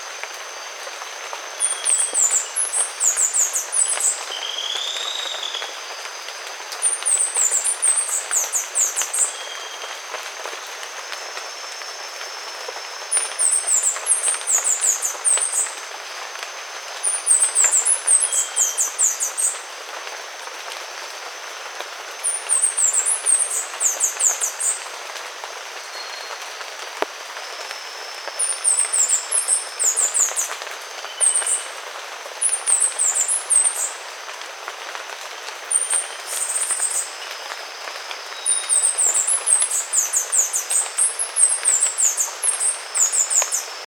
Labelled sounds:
Band-tailed Barbthroat (Threnetes ruckeri)
- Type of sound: song